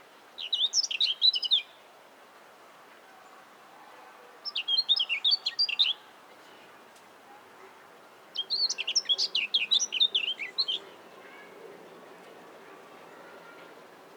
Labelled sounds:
Common Whitethroat (Curruca communis)
- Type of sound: song
- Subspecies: communis
- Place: Botanical school, Jardin des Plantes, Paris, Île-de-France, France
- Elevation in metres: 40
- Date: 2019-05-15 14:30
- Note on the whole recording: Bird singing from the top of a tree in a public park. Distance: <5m Equipment: Tascam DR-100MKIII + Sennheiser ME66/K6 + Rycote Windjammer Edits: -6dB high-pass filter at 1700Hz